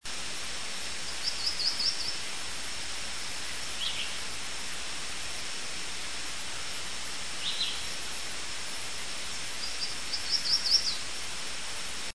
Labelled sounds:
Golden-crowned Warbler (Basileuterus culicivorus)
- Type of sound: song
- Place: Mata do Estado, São Vicente Férrer, Pernambuco, Brazil
- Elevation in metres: 400
- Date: 2005-01-10 05:00